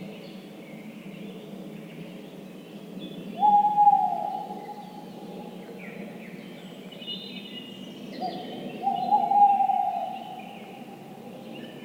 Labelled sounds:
Tawny Owl (Strix aluco)
- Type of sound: song